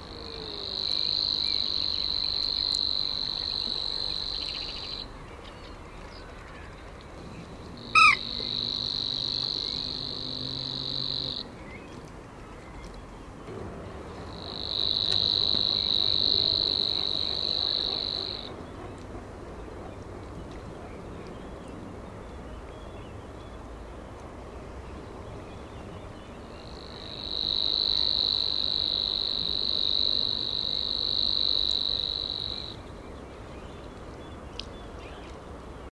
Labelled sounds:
Savi's Warbler (Locustella luscinioides)
- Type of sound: song